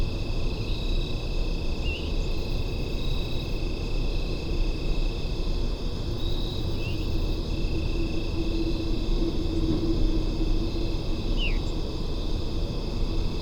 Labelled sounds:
Veery (Catharus fuscescens)
- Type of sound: nocturnal flight call
- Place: Elkins Park, PA, United States
- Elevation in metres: 60
- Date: 2014-09-08 04:22